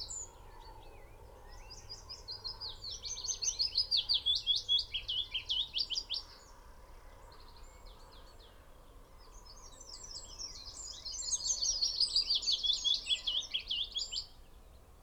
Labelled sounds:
Willow Warbler (Phylloscopus trochilus)
- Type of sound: song